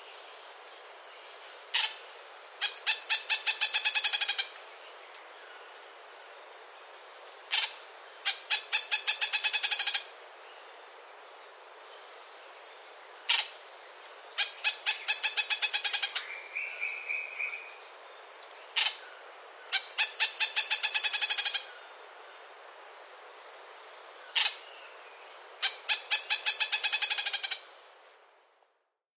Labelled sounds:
Lineated Foliage-gleaner (Syndactyla subalaris)